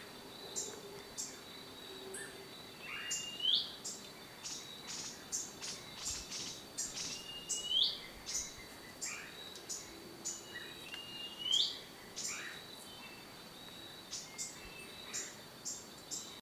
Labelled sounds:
Loja Tyrannulet (Zimmerius flavidifrons)
- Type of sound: call